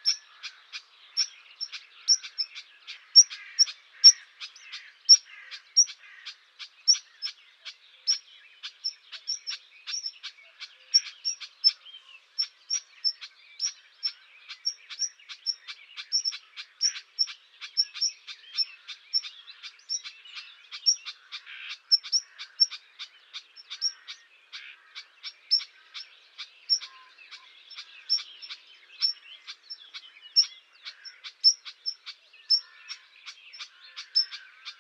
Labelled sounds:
Tree Pipit (Anthus trivialis)
- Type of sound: begging call